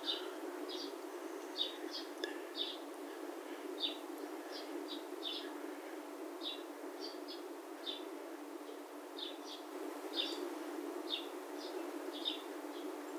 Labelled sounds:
Eurasian Magpie (Pica pica)
- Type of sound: call